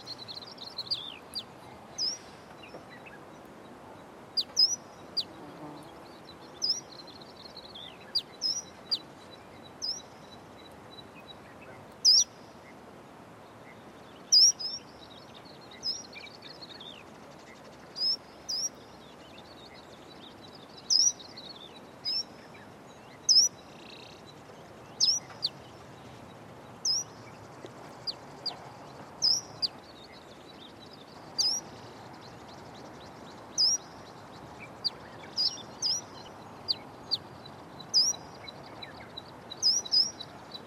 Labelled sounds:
Malachite Sunbird (Nectarinia famosa)
- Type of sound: song